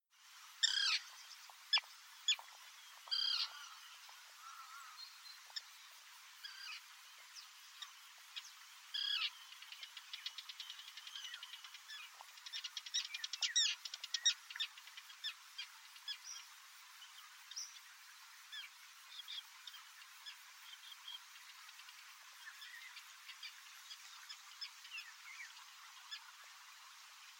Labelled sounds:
Common Tern (Sterna hirundo)
- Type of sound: call, flight call
- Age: adult
- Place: Sikirevci, Općina Sikirevci, Brodsko-posavska županija, Croatia
- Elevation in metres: 80
- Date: 2021-08-01 10:00
- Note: HPF 1000Hz